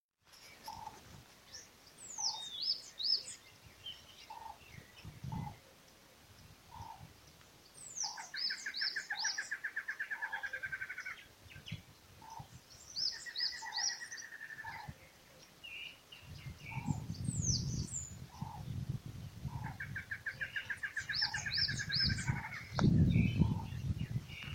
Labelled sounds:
Barred Antshrike (Thamnophilus doliatus)
- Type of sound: song
- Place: Puerto Lleras, Meta, Colombia
- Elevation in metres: 240
- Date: 2016-08-07 07:00